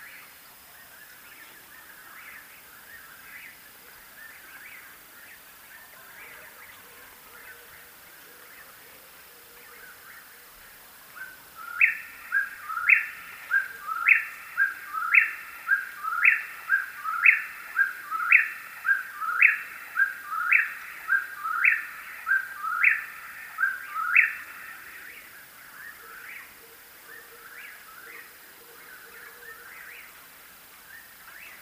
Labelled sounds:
Eastern Whip-poor-will (Antrostomus vociferus)